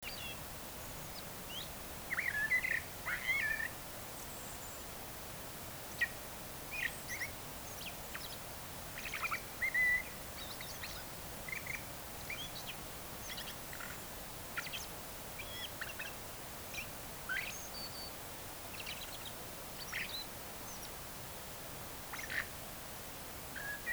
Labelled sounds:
Common Blackbird (Turdus merula)
- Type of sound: song, subsong
- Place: Nuuksio, Vihti, Uusimaa, Finland
- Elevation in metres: 90
- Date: 2018-03-10 07:30
- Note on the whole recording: Quiet, continuous subsong. Also, Eurasian Jay imitating Goshawk a couple of times. Not much other evidence of spring inside the snowy forest yet